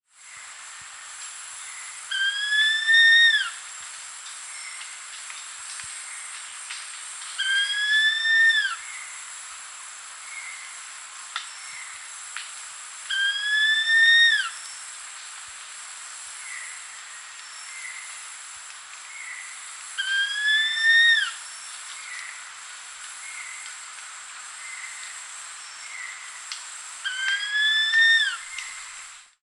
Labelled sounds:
Rufous-tailed Flatbill (Ramphotrigon ruficauda)
- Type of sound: song
- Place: Junglaven area, Amazonas, Venezuela
- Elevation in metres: 100
- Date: 1993-11-01
- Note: ID certainty 100%. (Archiv. tape 5 side B track 70 seq. B)